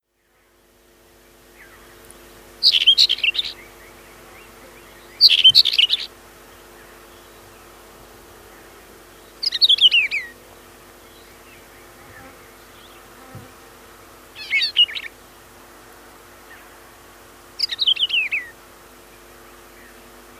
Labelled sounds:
Hume's Wheatear (Oenanthe albonigra)
- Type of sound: song
- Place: Hormozgan Province, Iran
- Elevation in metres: 1900
- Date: 2019-04-29 11:00